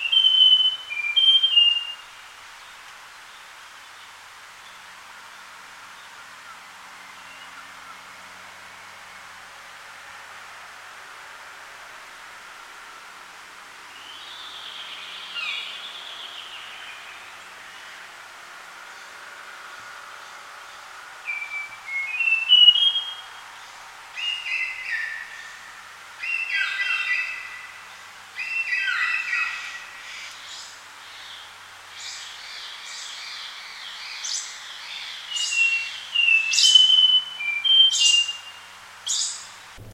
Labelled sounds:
Lesser Ground Robin (Amalocichla incerta)
- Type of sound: song
- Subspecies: brevicauda
- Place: Pigites trail near Kumul Lodge, Enga province, Papua New Guinea
- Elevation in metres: 2800
- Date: 2007-07-04 10:05